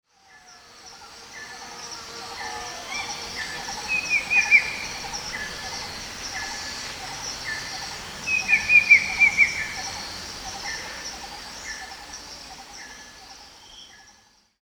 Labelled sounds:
Banded Bay Cuckoo (Cacomantis sonneratii)
- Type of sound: song
- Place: Cat Tien National Park, Cochinchina, Vietnam
- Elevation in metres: 370